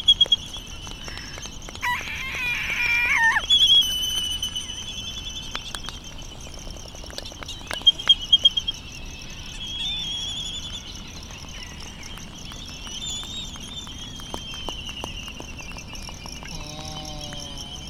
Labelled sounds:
Laysan Albatross (Phoebastria immutabilis)